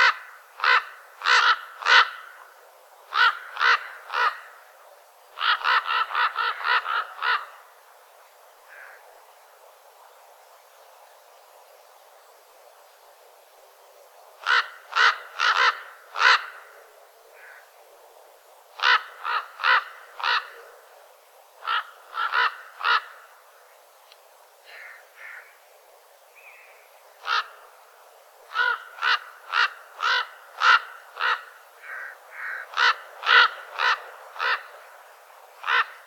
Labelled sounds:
Northern Raven (Corvus corax)
- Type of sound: call